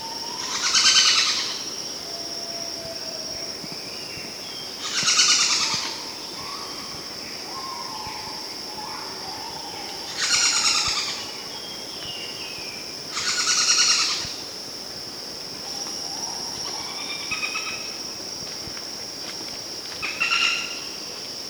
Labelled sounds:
Olive-backed Woodpecker (Gecinulus rafflesii)
- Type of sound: call